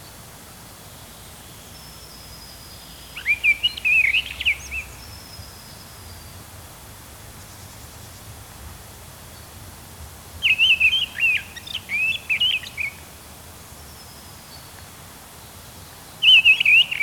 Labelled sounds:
Mistle Thrush (Turdus viscivorus)
- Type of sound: song